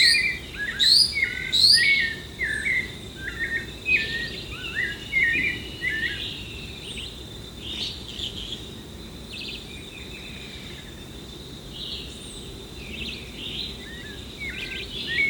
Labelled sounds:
White-necked Thrush (Turdus albicollis)
- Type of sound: song